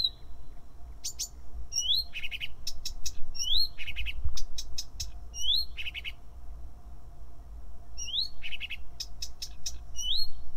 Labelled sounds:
Blyth's Reed Warbler (Acrocephalus dumetorum)